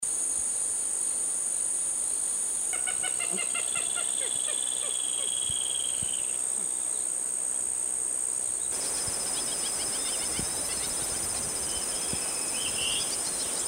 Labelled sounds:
Wattled Jacana (Jacana jacana)
- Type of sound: call
- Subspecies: jacana
- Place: San Miguel Marsh, Jujuy, Argentina
- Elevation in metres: 800
- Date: 2009-03-14
- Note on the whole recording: Several birds just before sunset in the grassy open areas of the marsh